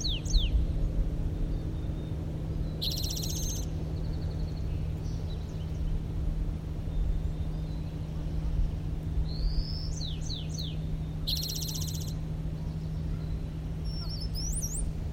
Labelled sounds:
Spotted Towhee (Pipilo maculatus)
- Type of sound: song